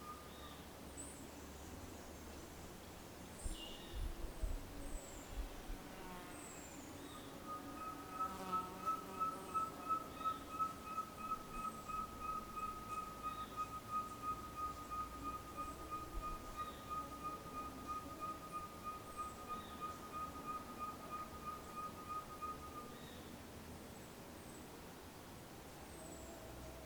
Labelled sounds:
Andean Pygmy Owl (Glaucidium jardinii)